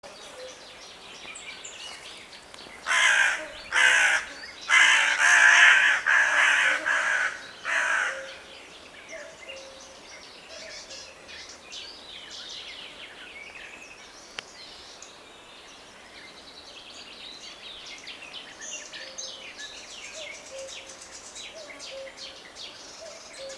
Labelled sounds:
Hooded Crow (Corvus cornix)
- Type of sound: alarm call
- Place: Cheboksary, gorod Cheboksary, Республика Чувашская - Чувашия, Russian Federation
- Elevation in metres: 190
- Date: 2014-06-08 11:00